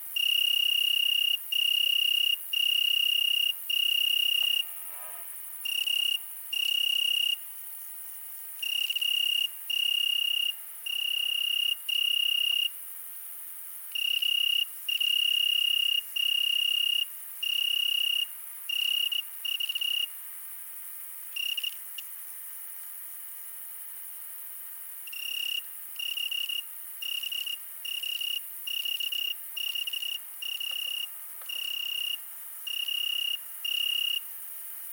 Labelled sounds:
Tree Cricket (Oecanthus pellucens)
- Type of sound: courtship song
- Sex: male
- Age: adult
- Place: Chassey, Côte-d'Or, Bourgogne-Franche-Comté, France
- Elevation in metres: 320
- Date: 2023-08-11 22:30